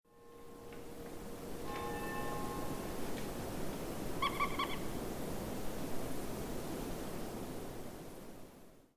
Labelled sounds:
Common Moorhen (Gallinula chloropus)
- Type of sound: nocturnal flight call
- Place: Ventnor, Isle of Wight, England, United Kingdom
- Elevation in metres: 100
- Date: 2020-10-23 02:00
- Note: NFCs, unattended night time recording. 00:03